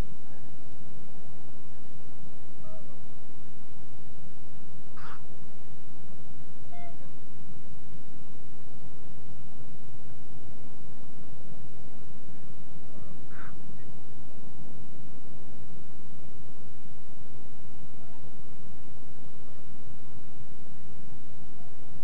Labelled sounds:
Little Egret (Egretta garzetta)
- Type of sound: flight call